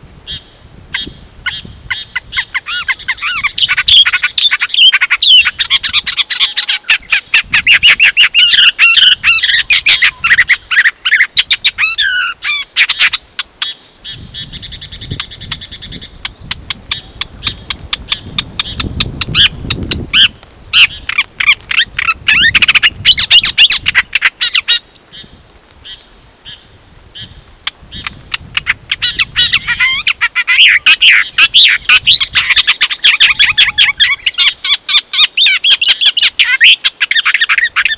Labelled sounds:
Thick-billed Warbler (Arundinax aedon)
- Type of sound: song